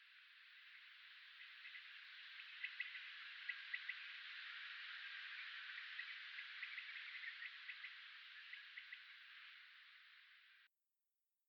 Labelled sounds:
Common Quail (Coturnix coturnix)
- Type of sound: call
- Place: Vigonza, Provincia di Padova, Veneto, Italy
- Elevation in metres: 10
- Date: 2017-07-16 05:00